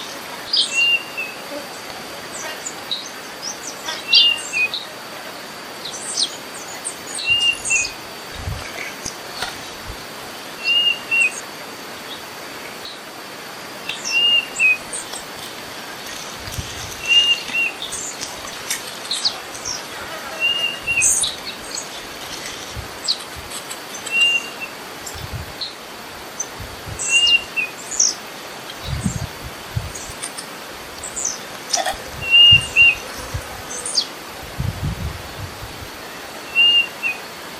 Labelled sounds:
White-bellied Nothura (Nothura boraquira)
- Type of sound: song
- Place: Sítio Pau Preto, Potengi-CE, Ceará, Brazil
- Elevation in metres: 550
- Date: 2019-01-05 8:36